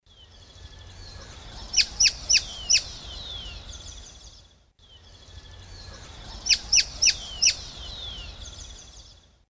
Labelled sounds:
Chiguanco Thrush (Turdus chiguanco)
- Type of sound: call
- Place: Chimborazo: Laguna de Colta, Ecuador
- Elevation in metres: 3300